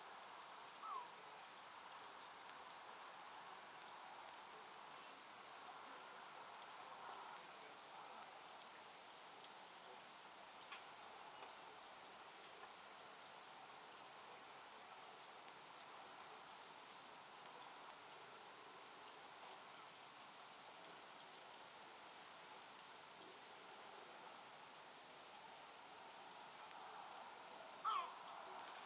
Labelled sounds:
Eurasian Bittern (Botaurus stellaris)
- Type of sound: flight call, nocturnal flight call
- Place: Oldenburg, Niedersachsen, Germany
- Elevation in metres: 10
- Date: 2021-03-30 20:55